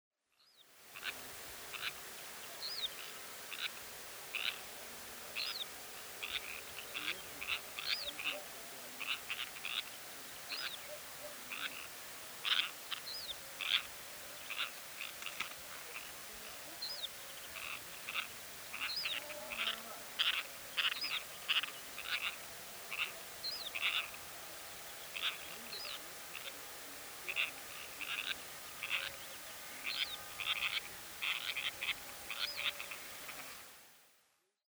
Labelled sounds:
Sociable Lapwing (Vanellus gregarius)
- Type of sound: call
- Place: Korgalzhyn, Akmola, Kazakhstan
- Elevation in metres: 320
- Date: 2013-05-07 20:30